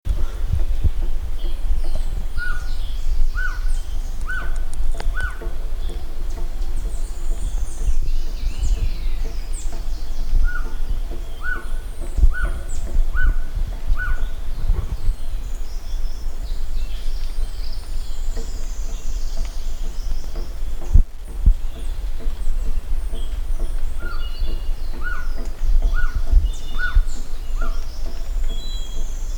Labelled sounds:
Masked Trogon (Trogon personatus)
- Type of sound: song
- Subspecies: assimilis
- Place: Mindo, Pichincha, Ecuador
- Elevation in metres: 1400
- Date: 2003-04-02